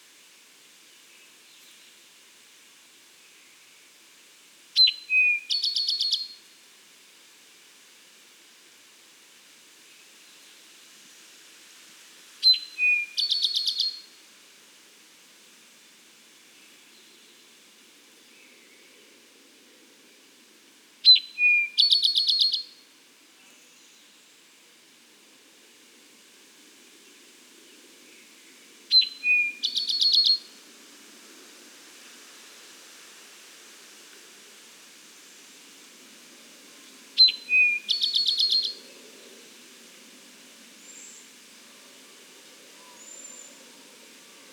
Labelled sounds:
Eastern Towhee (Pipilo erythrophthalmus)
- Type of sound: song